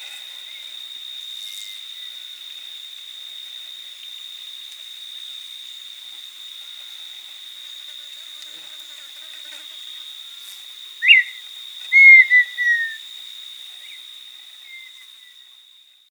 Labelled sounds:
Red-winged Tinamou (Rhynchotus rufescens)
- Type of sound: song